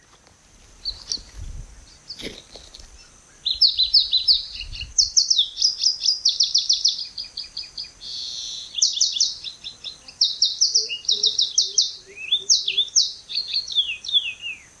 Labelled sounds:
African Pied Wagtail (Motacilla aguimp)
- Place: Bakoumba, Lekoko, Haut-Ogooue, Gabon
- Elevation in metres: 550
- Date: 2021-08-15 09:11
- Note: Next to a sedges swamp, alarm call at the beginning and then might be a territorial vocalisation ? 2 individuals, from the ground and then on a perch